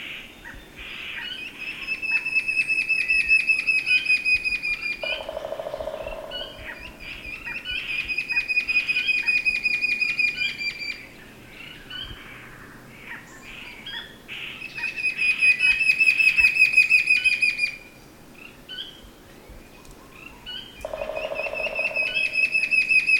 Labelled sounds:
Curve-billed Scythebill (Campylorhamphus procurvoides)
- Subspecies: multostriatus
- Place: Serra dos Carajás. Road to dam at iron mine, Brazil
- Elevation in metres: 550
- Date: 2022-04-28 06:30